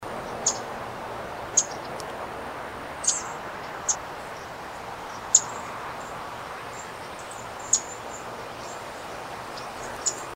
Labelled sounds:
Palm Warbler (Setophaga palmarum)
- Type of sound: call
- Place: Sugarbush Dr, Holiday, Pasco, Florida, United States
- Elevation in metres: 0
- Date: 2013-04-02 11:30
- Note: Bird foraging in a Bougainvillea